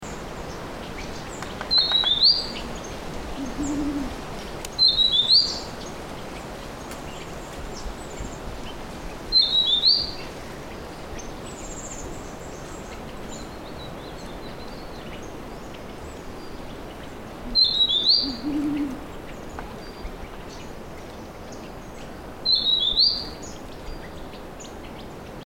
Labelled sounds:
Grey-headed Canary-flycatcher (Culicicapa ceylonensis)
- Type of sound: song
- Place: Maheshkhan Near Bhowali, India
- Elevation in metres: 1600
- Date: 2016-03-11 08:00